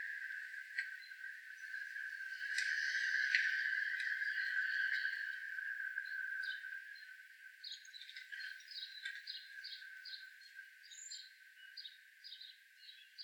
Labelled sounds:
Eurasian Tree Sparrow (Passer montanus)
- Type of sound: song